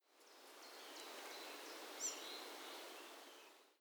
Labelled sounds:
Collared Flycatcher (Ficedula albicollis)
- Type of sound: call
- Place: ROD Browarnik (near Tychy), Tychy, śląskie, Poland
- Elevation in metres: 260
- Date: 2020-05-11 14:42
- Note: Deciduous forest, high pass filter 300 Hz 48 dB, ZOOM H1n